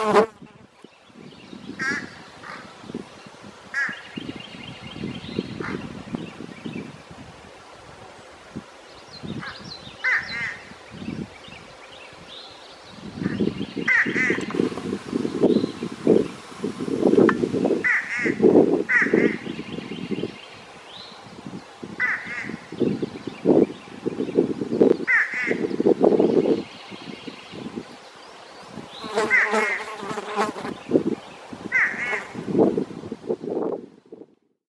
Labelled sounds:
Fish Crow (Corvus ossifragus)
- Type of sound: call